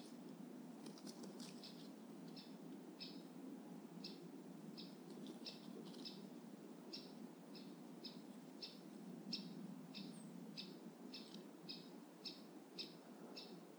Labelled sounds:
Great Spotted Woodpecker (Dendrocopos major)
- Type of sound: alarm call